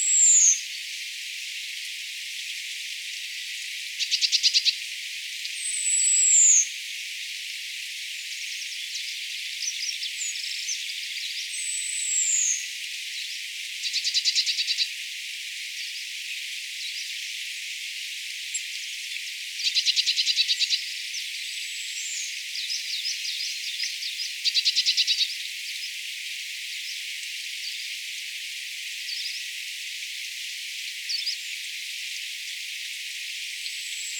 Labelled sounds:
Willow Tit (Poecile montanus)